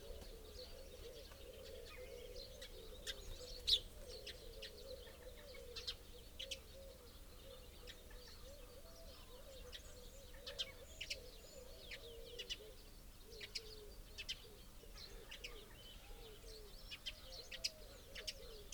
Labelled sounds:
Eurasian Tree Sparrow (Passer montanus)
- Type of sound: call
- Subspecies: montanus
- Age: adult
- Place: Ryedale District, (near Helperthorpe), North Yorkshire, England, United Kingdom
- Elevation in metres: 80
- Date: 2021-01-31 07:53
- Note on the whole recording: Tree sparrow call ... dpa 4060s to twigs to Zoom H5 ... not edited ... background noise